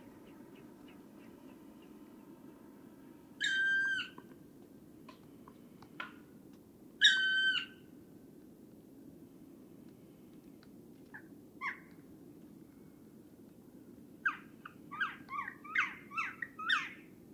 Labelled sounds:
Black Woodpecker (Dryocopus martius)